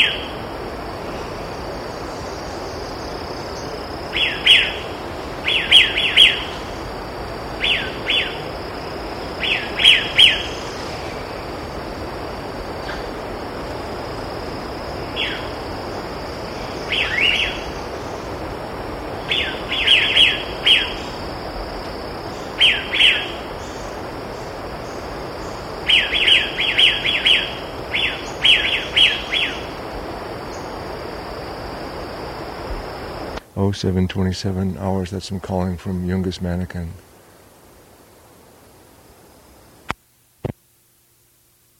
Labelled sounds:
Yungas Manakin (Chiroxiphia boliviana)
- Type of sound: calling at lek